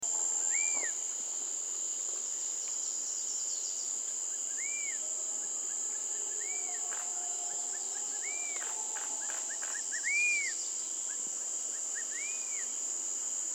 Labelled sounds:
Black Hawk-Eagle (Spizaetus tyrannus)
- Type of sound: call
- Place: Plataforma, San Martin, Peru
- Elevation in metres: 1600
- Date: 2013-09-21 10:39
- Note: High-pass <300 Hz, volume up, photographer